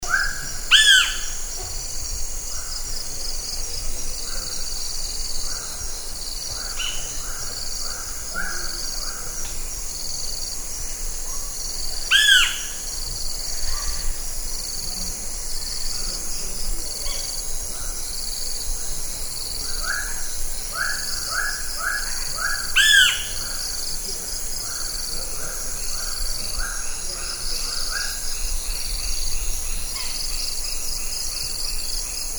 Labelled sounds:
Blue-winged Pitta (Pitta moluccensis)
- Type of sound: call
- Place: Ulu Mudah, Kedah (nr Earth Lodge), Malaysia
- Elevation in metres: 125
- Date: 2011-11-12 18:50
- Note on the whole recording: calls at dusk. Bird not seen